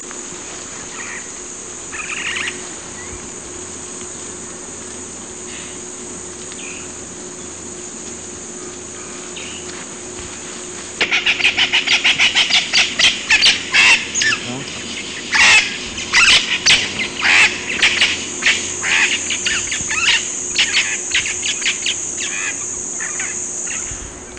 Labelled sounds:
Yucatan Amazon (Amazona xantholora)
- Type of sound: call
- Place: Cozumel Island, Quintana Roo, Mexico
- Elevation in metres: 0
- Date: 1998-12-01 07:00
- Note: ID certainty 100%. (Archiv. tape 71 side A track 50 seq. A)